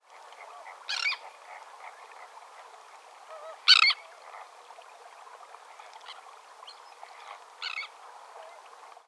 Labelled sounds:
Sandwich Tern (Thalasseus sandvicensis)
- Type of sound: call
- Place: Arrondissement de Narbonne (near Gruissan), Aude, Occitanie, France
- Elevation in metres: 0
- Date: 2021-08-01 20:30